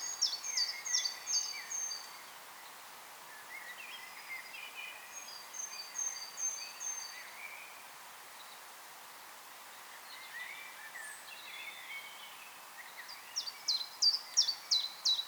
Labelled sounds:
Common Chiffchaff (Phylloscopus collybita)
- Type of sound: song